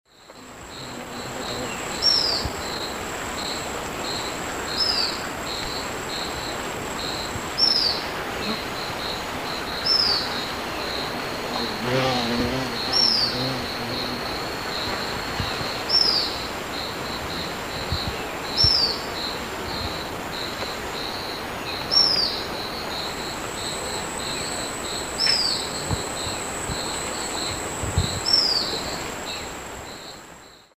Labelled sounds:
Cinnamon Neopipo (Neopipo cinnamomea)
- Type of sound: call, calls
- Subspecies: cinnamomea
- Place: Pastaza: Kapawi area, Ecuador
- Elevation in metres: 250